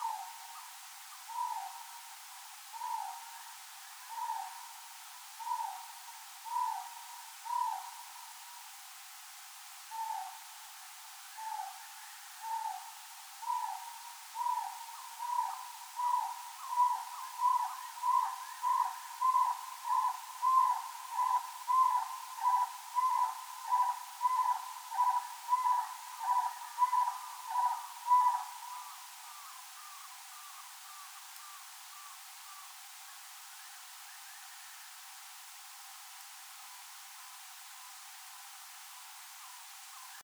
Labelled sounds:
African Barred Owlet (Glaucidium capense)
- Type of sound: song